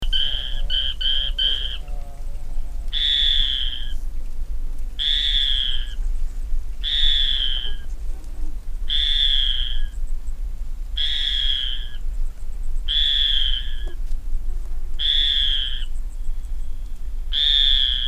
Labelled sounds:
Ocellated Crake (Micropygia schomburgkii)
- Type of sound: song
- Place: Taquaruçu district, Palmas, Tocantins, Brazil
- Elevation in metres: 650
- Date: 2014-04-17 14:44
- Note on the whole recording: Recorded in Campo Cerrado with stony soil